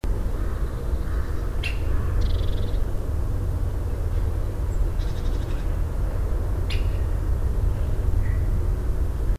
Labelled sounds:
Syrian Woodpecker (Dendrocopos syriacus)
- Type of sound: call
- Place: Praga północ przy m. Północnym, Poland
- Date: 2011-01-14 10:00
- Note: call male